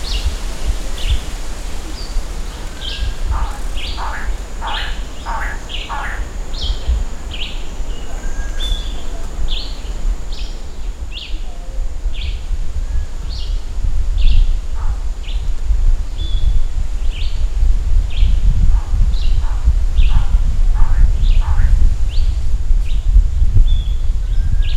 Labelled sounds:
Yellow-green Vireo (Vireo flavoviridis)
- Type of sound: call